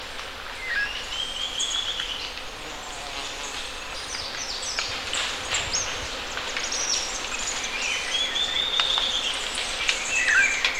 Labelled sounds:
Barred Becard (Pachyramphus versicolor)
- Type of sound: call
- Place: San Isidro lodge, Napo, Ecuador
- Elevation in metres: 1800
- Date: 2006-02-21 10:00
- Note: ID certainty 100%. (Archiv. tape 194 side A track 34 seq. A)